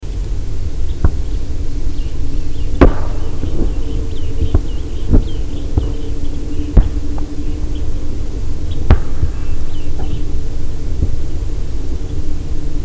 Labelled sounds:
Alder Flycatcher (Empidonax alnorum)
- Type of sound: call
- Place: Wood Buffalo (near Fort McMurray), Division No. 16, Alberta, Canada
- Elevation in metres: 260
- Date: 2013-06-20 22:00